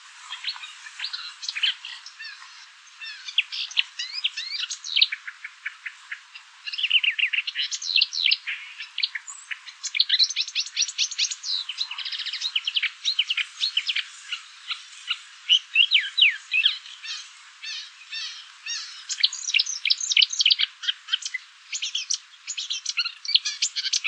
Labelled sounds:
Marsh Warbler (Acrocephalus palustris)
- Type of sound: song
- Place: Gemeinde Andau, Neusiedl am See, Burgenland, Austria
- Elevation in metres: 120
- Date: 2019-06-21 17:00